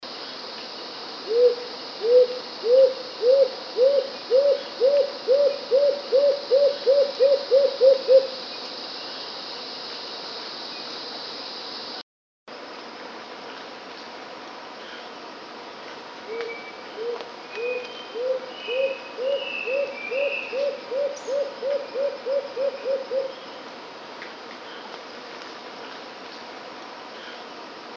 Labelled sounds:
Yellow-bibbed Fruit Dove (Ptilinopus solomonensis)
- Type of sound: song
- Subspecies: ocularis
- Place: Chupukama Ridge Guadalcanal 1470m, Solomon Islands
- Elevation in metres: 1450
- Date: 2015-09-13 09:28
- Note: Edited - the two song phrases given about 8 minutes apart (though possibly not the same bird). [Thanks to AMNH for allowing me to join their CEPF-funded expedition]